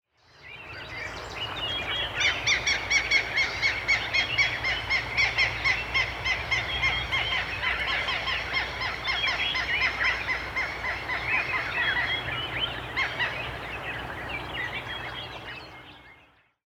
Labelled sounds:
African Wattled Lapwing (Vanellus senegallus)
- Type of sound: call
- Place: Makhado Local Municipality (near Louis Trichardt), Vhembe District Municipality, Limpopo, South Africa
- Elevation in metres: 1100
- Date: 2023-09-11 07:30